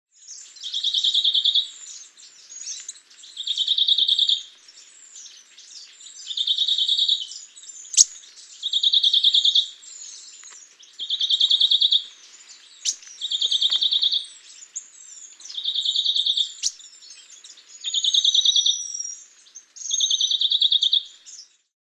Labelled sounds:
Green Shrike-babbler (Pteruthius xanthochlorus)
- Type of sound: song
- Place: Lower Mandala road, Arrunachal Pradesh, India
- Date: 2018-04-05 15:00